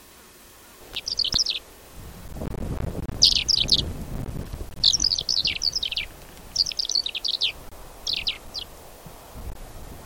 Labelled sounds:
Asian Short-toed Lark (Alaudala cheleensis)
- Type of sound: song
- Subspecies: kukunoorensis
- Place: Gonghe, Qinghai, China
- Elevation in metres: 2900
- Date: 2014-07-05 15:30